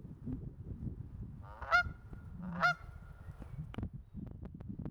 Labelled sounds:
Canada Goose (Branta canadensis)
- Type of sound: call
- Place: Poznań, Poznań, Wielkopolskie, Poland
- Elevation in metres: 70
- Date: 2019-03-30 12:00